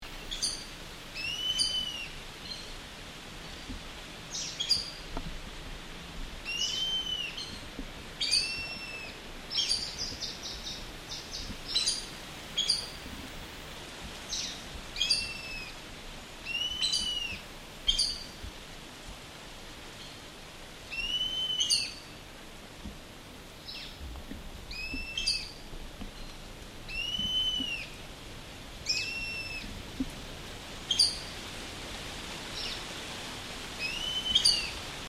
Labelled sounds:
Collared Aracari (Pteroglossus torquatus)
- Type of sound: call
- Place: Old Gamboa Road, Panama Province, Panama
- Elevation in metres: 100
- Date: 2007-01-01 8:00